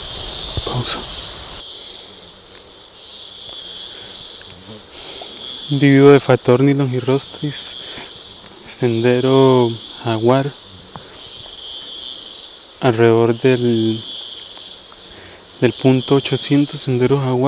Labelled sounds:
Long-billed Hermit (Phaethornis longirostris)
- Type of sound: song